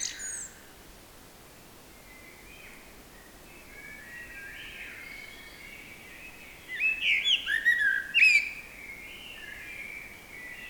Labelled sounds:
Common Blackbird (Turdus merula)
- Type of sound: song